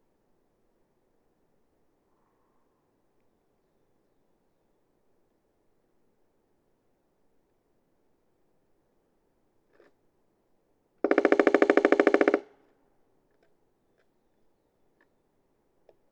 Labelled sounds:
Eurasian Three-toed Woodpecker (Picoides tridactylus)
- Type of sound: drumming